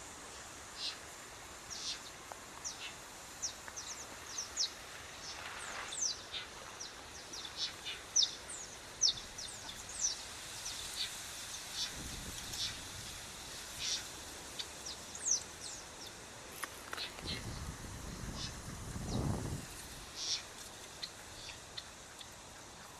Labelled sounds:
Black-headed Weaver (Ploceus melanocephalus)
- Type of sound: call